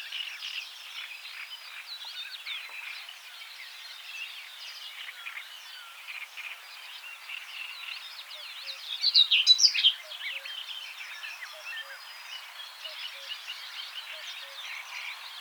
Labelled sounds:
Common Whitethroat (Curruca communis)
- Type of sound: song